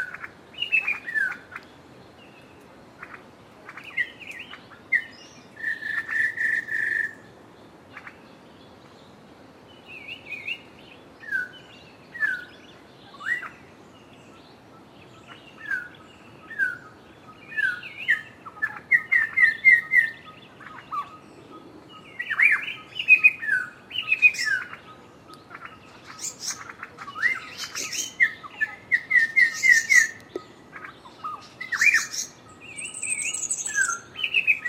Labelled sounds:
Chorister Robin-Chat (Cossypha dichroa)
- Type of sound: song